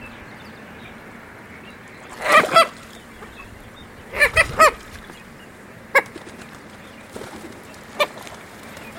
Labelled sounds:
Common Gallinule (Gallinula galeata)
- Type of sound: alarm call, call
- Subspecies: sandvicensis
- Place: Kailua, Honolulu County, Hawaii, United States
- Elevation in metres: 0
- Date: 2014-12-21 07:30
- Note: calls given while being chased by a Hawaiian Coot